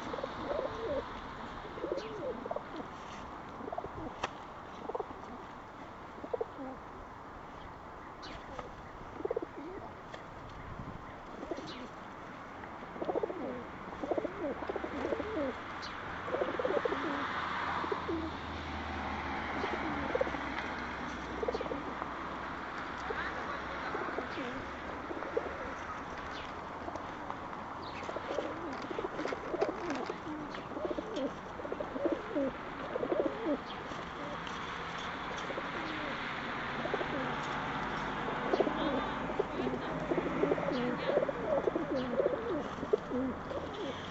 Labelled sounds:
Rock Dove (Columba livia)
- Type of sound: song